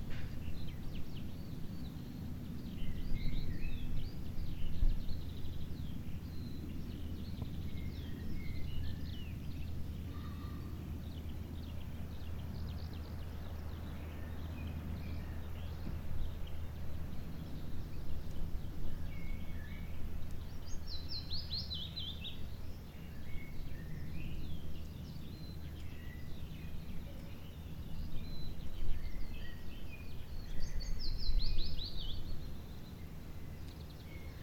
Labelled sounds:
Willow Warbler (Phylloscopus trochilus)
- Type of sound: song